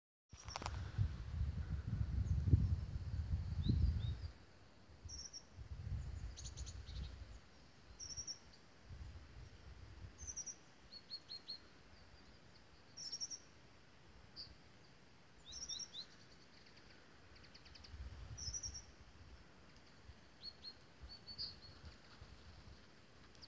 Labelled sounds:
Siberian Accentor (Prunella montanella)
- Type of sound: call
- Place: Gmina Gołdap (near Czarnowo Wielkie), gołdapski, warmińsko-mazurskie, Poland
- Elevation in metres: 15
- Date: 2016-10-26 08:00